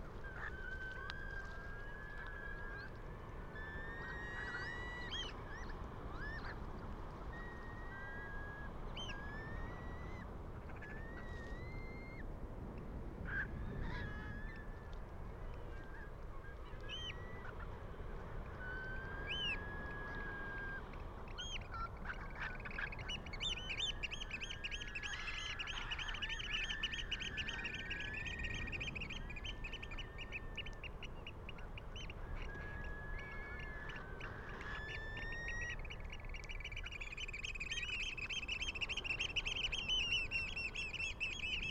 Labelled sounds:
Eurasian Whimbrel (Numenius phaeopus)
- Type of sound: call